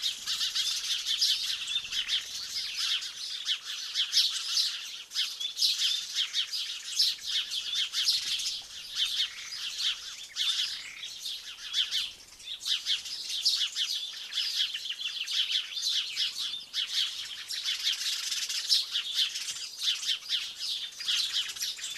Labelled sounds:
House Sparrow (Passer domesticus)